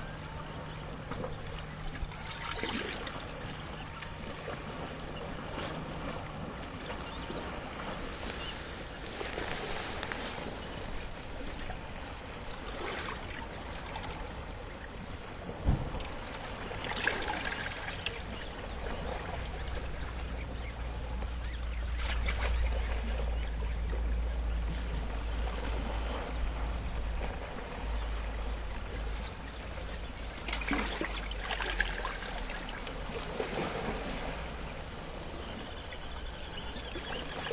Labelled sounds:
Surfbird (Calidris virgata)
- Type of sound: call